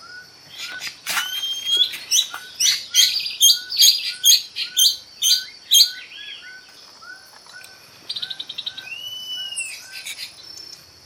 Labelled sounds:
Rusty-margined Flycatcher (Myiozetetes cayanensis)
- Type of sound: song
- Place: Taquaral de Goiás, Taquaral de Goiás, Goiás, Brazil
- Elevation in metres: 750
- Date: 2022-03-03 7:11